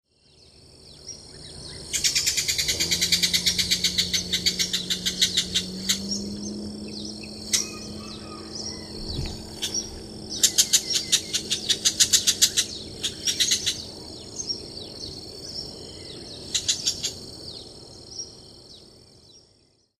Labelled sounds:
Brown Shrike (Lanius cristatus)
- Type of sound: call
- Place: Thailand Nopparat Thara NP, Krabi, Thailand
- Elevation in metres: 50
- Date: 2008-12-24 07:20